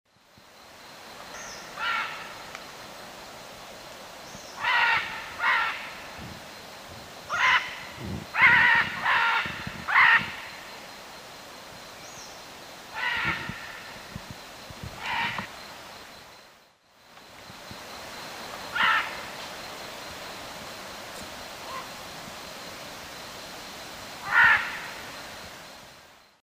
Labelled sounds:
Red-and-green Macaw (Ara chloropterus)
- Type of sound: flight call, flight calls
- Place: Loreto: 'Cushabatay Camp 2', ca. 79 km WNW of Contanama, Peru
- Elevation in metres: 475